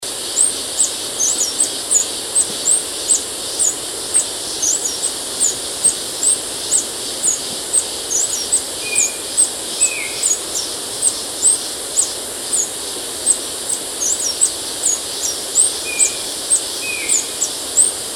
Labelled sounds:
Stripe-throated Hermit (Phaethornis striigularis)
- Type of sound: song
- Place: Las Brisas Nature Reserve. Pocora Siquirres, Costa Rica
- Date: 2011-08-05 8:54